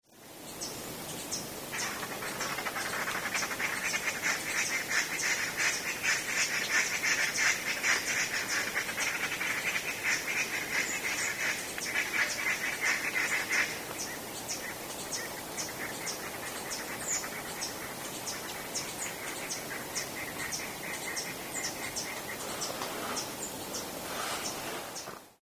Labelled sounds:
Band-backed Wren (Campylorhynchus zonatus)
- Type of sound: call
- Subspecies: restrictus
- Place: Paraiso Azul, Guatemala
- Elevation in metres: 1700
- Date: 2011-01-30 09:00
- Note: Pine-oak woodland. Typical large group of 6 or more